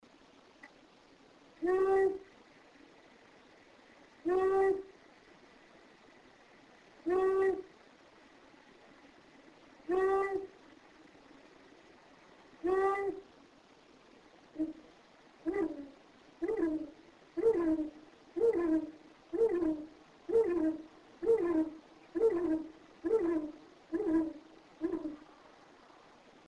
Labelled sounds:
Long-eared Owl (Asio otus)
- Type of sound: call
- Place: Catalina Foothills, Pima County, Arizona, United States
- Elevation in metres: 954
- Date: 2010-07-19
- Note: 5 single hollow hoos followed by 11 triplet calls. There is actually 14 seconds between calls. Compressed here. I believe this is a GHO, maybe juvenile, recorded during the same 30 minutes as the others this night. However, there was at least one Western Screech in the area and the habitat supports a number of owls. I am willing to be corrected